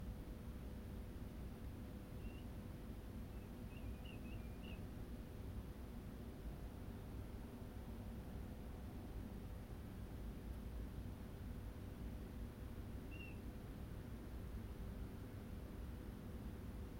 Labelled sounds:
European Golden Plover (Pluvialis apricaria)
- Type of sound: nocturnal flight call
- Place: Kleve (near Weeze), Düsseldorf, Nordrhein-Westfalen, Germany
- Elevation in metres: 30
- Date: 2020-03-19 3:47